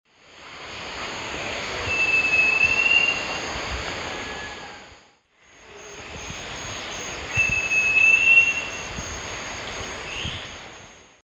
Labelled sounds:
Great Jacamar (Jacamerops aureus)
- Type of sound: song
- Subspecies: isidori
- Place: Orellana: 'Tiputini Biodiversity Station', Ecuador
- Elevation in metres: 235